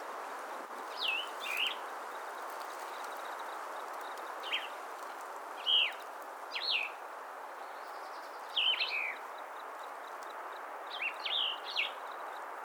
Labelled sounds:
Plumbeous Vireo (Vireo plumbeus)
- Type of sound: song